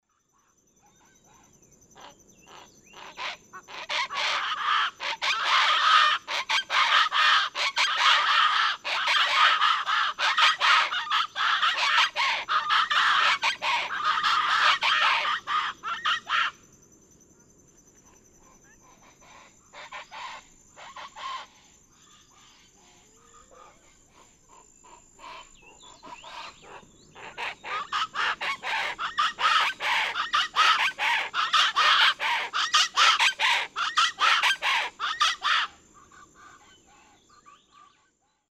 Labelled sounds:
Rufous-headed Chachalaca (Ortalis erythroptera)
- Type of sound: call
- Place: Guayas: La Rinconada, Ecuador
- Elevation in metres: 170
- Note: Moore et al. 2013: Bird Sounds of Ecuador DVD 2 groups